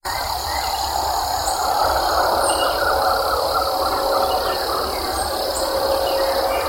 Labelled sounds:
Greater Ani (Crotophaga major)
- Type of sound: song
- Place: Rosário Oeste, Mato Grosso, Brazil
- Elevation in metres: 200
- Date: 2013-11-20 08:00